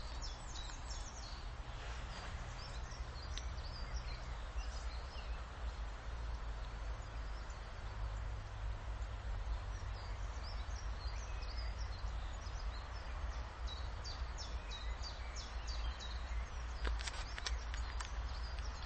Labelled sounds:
Common Chiffchaff (Phylloscopus collybita)
- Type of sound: song
- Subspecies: collybita
- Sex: male
- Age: adult
- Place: Gmina Kęty (near Kęty), Powiat oświęcimski, Małopolskie, Poland
- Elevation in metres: 280
- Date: 2021-03-30 16:35
- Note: First time in the forest this spring